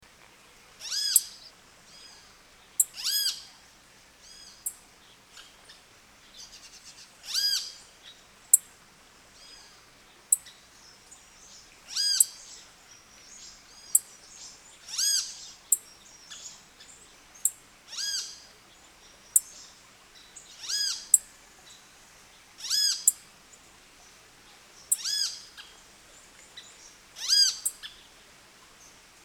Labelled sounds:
Cabanis's Ground Sparrow (Melozone cabanisi)
- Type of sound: call
- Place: Ujarras, Cartago, Costa Rica
- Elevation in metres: 1000
- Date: 2013-03-05 09:30